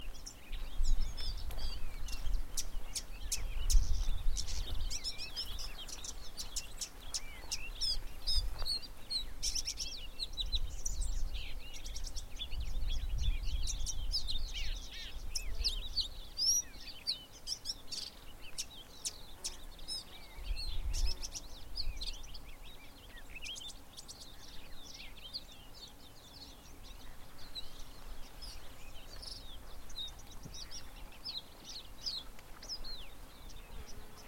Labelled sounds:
Karoo Scrub Robin (Cercotrichas coryphoeus)
- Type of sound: song
- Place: West Coast National Park, Western Cape, South Africa
- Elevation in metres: 0
- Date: 2014-08-30 12:00